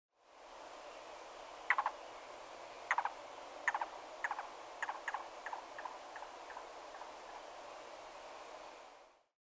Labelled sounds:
Yellow-billed Cuckoo (Coccyzus americanus)
- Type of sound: call
- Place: Elkins Park, PA, United States
- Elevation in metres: 60
- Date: 2014-05-25 03:37